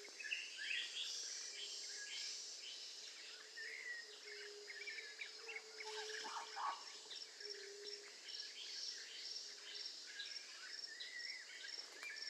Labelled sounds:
Elegant Trogon (Trogon elegans)
- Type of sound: song